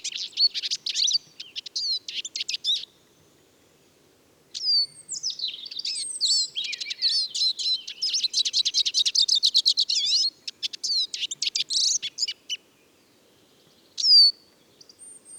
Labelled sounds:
Eurasian Siskin (Spinus spinus)
- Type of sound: song